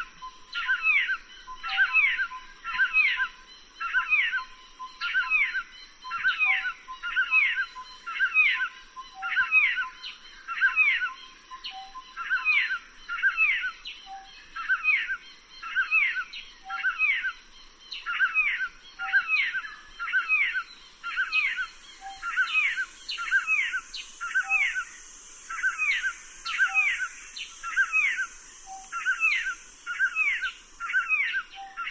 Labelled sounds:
Slender-billed Greenbul (Stelgidillas gracilirostris)
- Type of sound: call